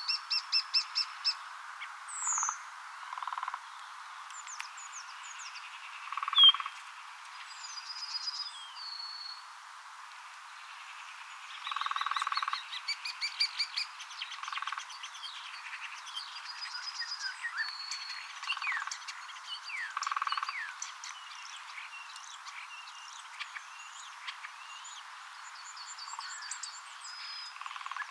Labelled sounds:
Common Starling (Sturnus vulgaris)
- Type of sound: song